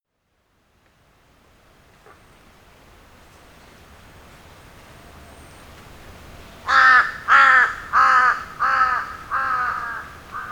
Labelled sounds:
Large-billed Crow (Corvus macrorhynchos)
- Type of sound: song
- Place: Khlong Suan, Khlong Saeng Wildlife Sanctuary, Suratthani Province, Thailand
- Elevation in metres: 110
- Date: 2016-02-08 08:15
- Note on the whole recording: The birds at Chiew Larn appear to have smallish bills and may in fact be C. levaillantii. Phylogeny and distribution are still not clear. Hopefully recordings will help to clarify